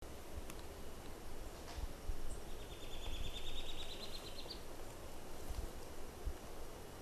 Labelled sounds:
Rufous Gnateater (Conopophaga lineata)
- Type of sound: song
- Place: Arroyo Piraí Miní, Eldorado, Misiones, Argentina
- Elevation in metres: 200
- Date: 2012-07-25